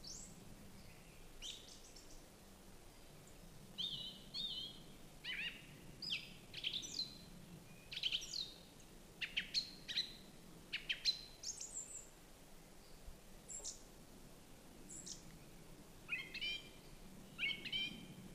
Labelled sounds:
Song Thrush (Turdus philomelos)
- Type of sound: song